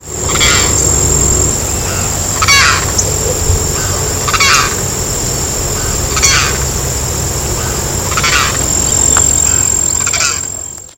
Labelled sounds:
Limpkin (Aramus guarauna)
- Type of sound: call
- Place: Laguna del Diario, Maldonado, Uruguay
- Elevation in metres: 0
- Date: 2014-02-19 09:00
- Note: Bird in the vegetation near the lagoon